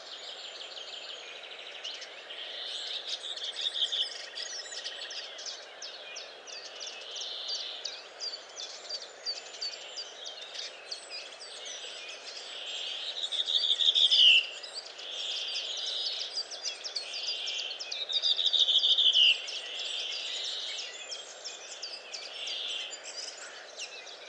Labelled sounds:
Redwing (Turdus iliacus)
- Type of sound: song